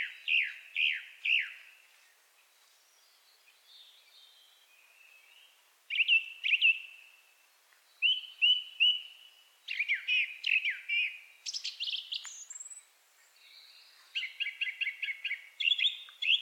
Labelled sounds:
Song Thrush (Turdus philomelos)
- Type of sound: song